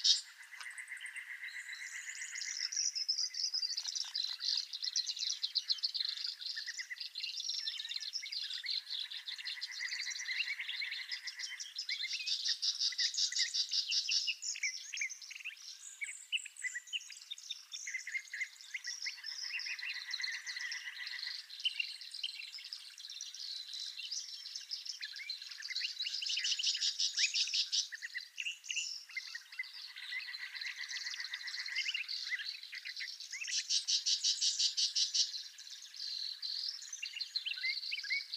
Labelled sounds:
Black-tailed Gnatcatcher (Polioptila melanura)
- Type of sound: song